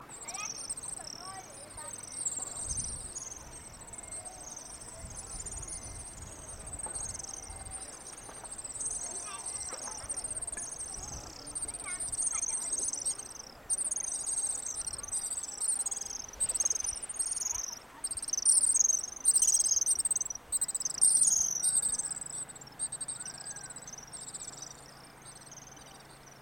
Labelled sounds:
Little Swift (Apus affinis)
- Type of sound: flight call
- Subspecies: aerobates
- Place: Comoé River, Kafolo, Ivory Coast
- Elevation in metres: 220
- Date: 2016-05-01 18:00
- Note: A flock flying over the river, near the village